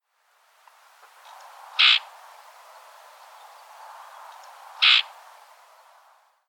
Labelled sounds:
Lesser Grey Shrike (Lanius minor)
- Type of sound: call
- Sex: male
- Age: adult
- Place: City of Matlosana, Southern DC, North West, South Africa
- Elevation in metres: 1400
- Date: 2019-12-11 09:00
- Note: Two short calls from bird on overhead wires